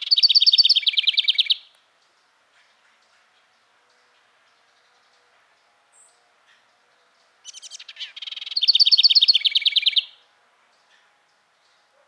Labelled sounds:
House Wren (Troglodytes aedon)
- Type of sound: song